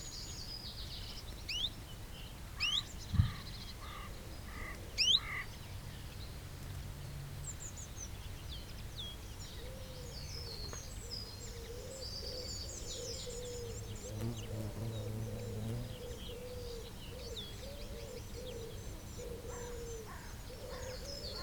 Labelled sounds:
Common Chiffchaff (Phylloscopus collybita)
- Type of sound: call
- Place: Ryedale District (near Helperthorpe), North Yorkshire, England, United Kingdom
- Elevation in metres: 80
- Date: 2016-07-16 06:16
- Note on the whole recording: Chiffchaff call ... not filtered ... lavalier mics on T bar ... recorded close to nest site ... occasionally the nestlings can be heard though very quiet ... both birds calling at times ... background noise